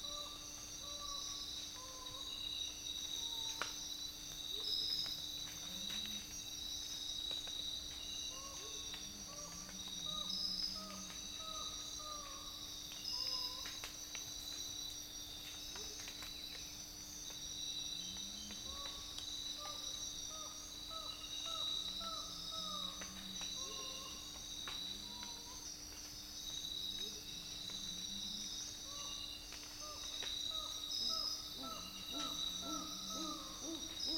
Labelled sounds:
Slaty-backed Forest Falcon (Micrastur mirandollei)
- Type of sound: song